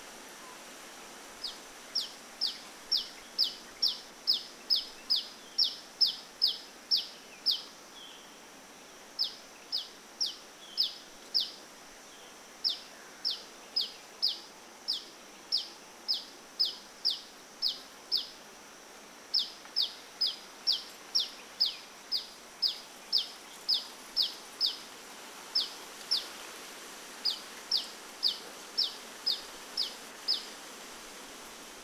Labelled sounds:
Brown-throated Sunbird (Anthreptes malacensis)
- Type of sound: song
- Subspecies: malacensis
- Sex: male
- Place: Samathi Pagoda, Kep, Cambodia
- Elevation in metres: 100
- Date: 2014-02-24 14:57